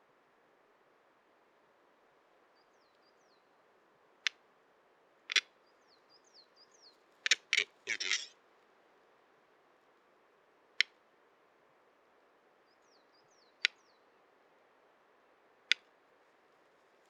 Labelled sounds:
Western Capercaillie (Tetrao urogallus)
- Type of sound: song